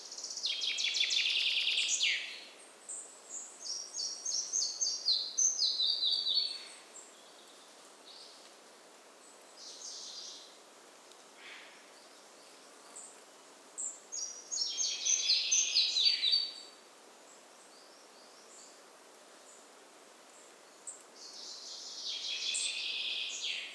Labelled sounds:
Red-breasted Flycatcher (Ficedula parva)
- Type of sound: song